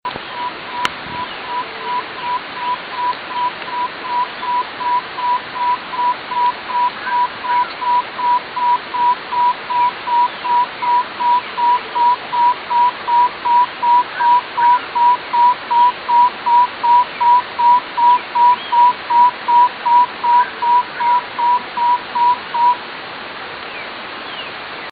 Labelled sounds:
Spotted Bamboowren (Psilorhamphus guttatus)
- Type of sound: song
- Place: Bio Reserva Karadya, General Manuel Belgrano, Misiónes, Argentina
- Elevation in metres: 300
- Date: 2018-10-19 17:00